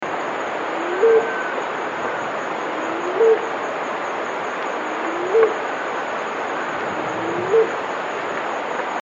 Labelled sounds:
Malagasy Turtle Dove (Nesoenas picturatus)
- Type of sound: call
- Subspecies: picturatus
- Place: Ampijoroa Station, Ankarafonsika NP, Mahajanga Prov., Madagascar
- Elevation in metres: 120
- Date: 2010-11-21 16:38